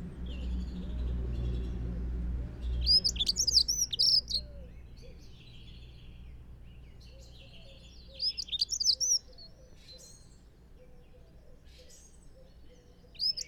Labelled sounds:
Dunnock (Prunella modularis)
- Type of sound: song